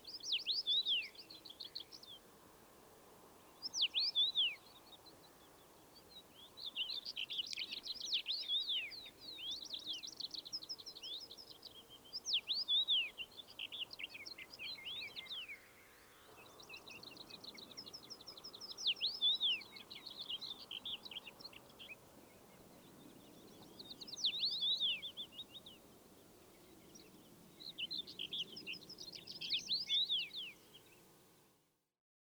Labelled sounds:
Common Rosefinch (Carpodacus erythrinus)
- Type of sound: song